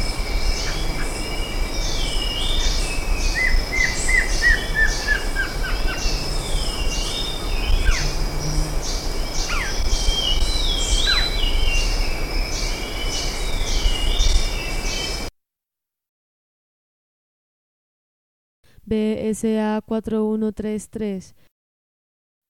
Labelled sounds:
White-streaked Antvireo (Dysithamnus leucostictus)
- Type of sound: song